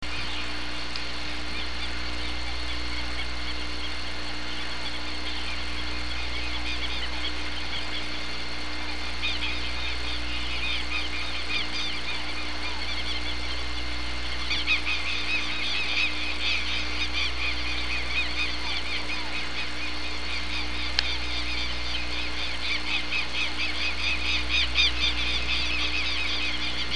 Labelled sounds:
Southern Lapwing (Vanellus chilensis)
- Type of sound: flight call
- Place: Praia do Gamela, Sirinhaém, Pernambuco, Brazil
- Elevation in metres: 0
- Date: 2003-10-13 10:00